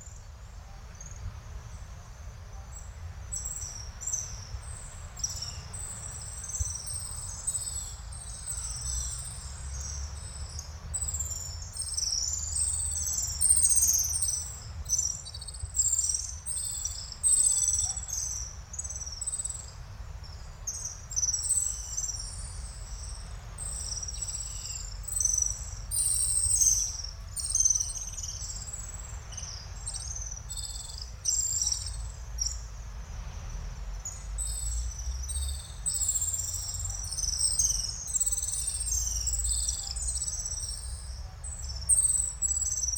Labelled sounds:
Little Swift (Apus affinis)